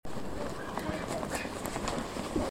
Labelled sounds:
Southern Cassowary (Casuarius casuarius)
- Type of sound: alarm call
- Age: juvenile
- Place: Cassowary House, Kuranda, Queensland, Australia
- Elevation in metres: 360
- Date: 2010-07-24 08:30
- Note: This juvenile is now 10 months old and has been on its own for some 2 months; today it was being chased by the big female, this is the anxiety call just before the female drove it away